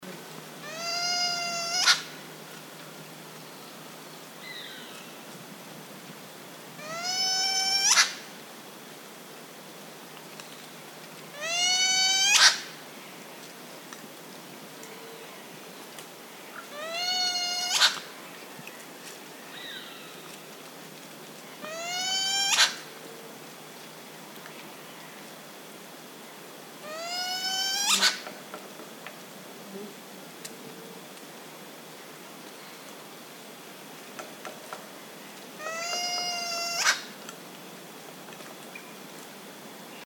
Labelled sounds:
Moustached Woodcreeper (Xiphocolaptes falcirostris)
- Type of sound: call
- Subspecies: franciscanus
- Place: Forest patch 5 km WSW of Itacarambi, MG, Brazil
- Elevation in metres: 480
- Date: 2009-08-14 16:39
- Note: Response to playback. Photo of the same bird: